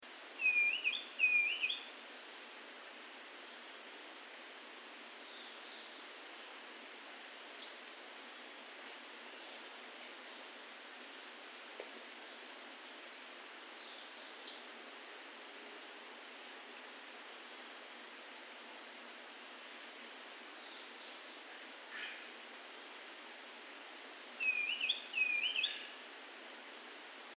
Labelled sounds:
Black-capped Becard (Pachyramphus marginatus)
- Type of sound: song
- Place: Reserva Ecológica dos Petroleiros, Tinguá, Nova Iguaçu, RJ, Brazil
- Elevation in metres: 100
- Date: 2018-05-01 10:00